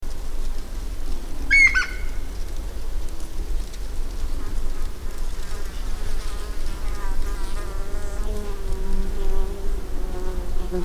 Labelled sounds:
Scaly-bellied Woodpecker (Picus squamatus)
- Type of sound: call
- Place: Mud Hut, Chopta/Chamoli, Uttarakhand, India
- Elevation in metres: 3100
- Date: 2018-03-18 13:51